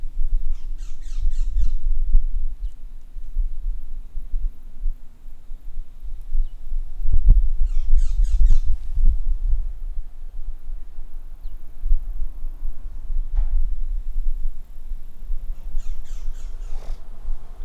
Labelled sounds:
Olive Tanager (Chlorothraupis frenata)
- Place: La Banda de Shilcayo (near Tarapoto), San Martin, San Martin, Peru
- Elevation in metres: 850
- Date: 2021-12-11 09:30